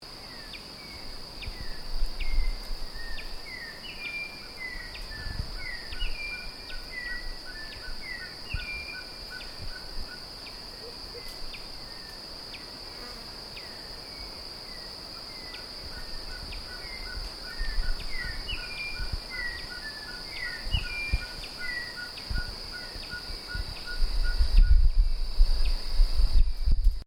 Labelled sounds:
Ferruginous Pygmy Owl (Glaucidium brasilianum)
- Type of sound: song
- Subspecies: ridgwayi
- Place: Fince de Santa Theresa del Mogoton, Nueva Segovia, Nicaragua
- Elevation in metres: 1500
- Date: 2016-06-17 05:30
- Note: Recorded from inside a coffee plantation in disturbed Pine-Oak forest